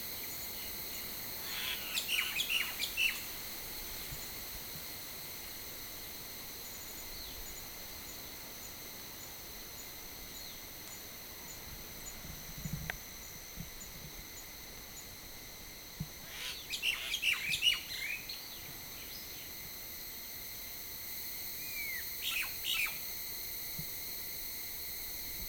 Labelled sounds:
Common Myna (Acridotheres tristis)
- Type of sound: song
- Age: adult
- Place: Imapul, Vanuatu
- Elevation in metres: 240
- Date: 2021-01-07 05:33